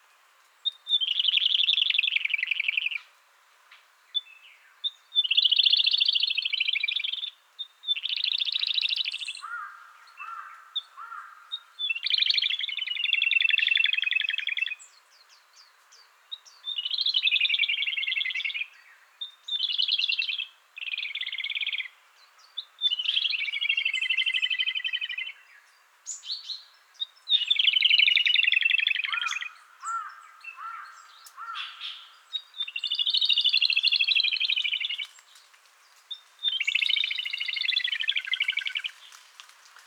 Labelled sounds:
Rufous-tailed Robin (Larvivora sibilans)
- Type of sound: subsong